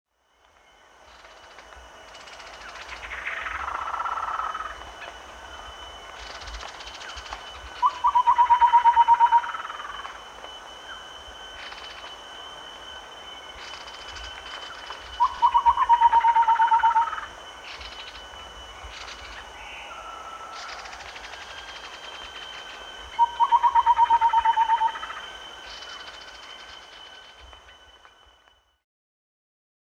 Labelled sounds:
Chestnut-winged Babbler (Cyanoderma erythropterum)
- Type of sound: song
- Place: Danum Valley, Sabah, Borneo, Malaysia
- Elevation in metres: 240